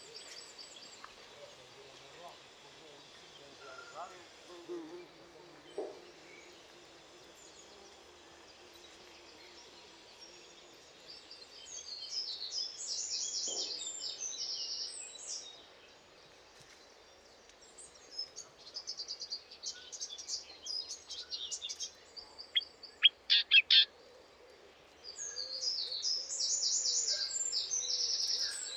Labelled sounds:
Marsh Warbler (Acrocephalus palustris)